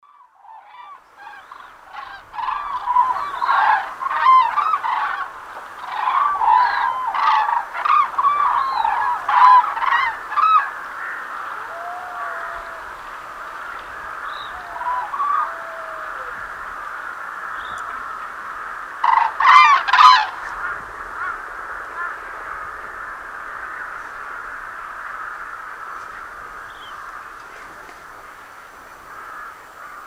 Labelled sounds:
Black-necked Crane (Grus nigricollis)
- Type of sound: flight call
- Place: Phobjika Valley, Wangdu Phodrang, Bhutan
- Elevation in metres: 2900
- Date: 2019-11-10 17:09
- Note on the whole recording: A flock of 20-25 birds taking off from feeding fields towards roost, circling above it, to eventually return to where they were feeding